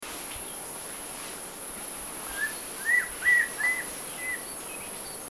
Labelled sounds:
Red-capped Robin-Chat (Cossypha natalensis)
- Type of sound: song
- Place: Gwassi Hills, Kenya
- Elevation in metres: 2100
- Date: 2012-02-23 09:00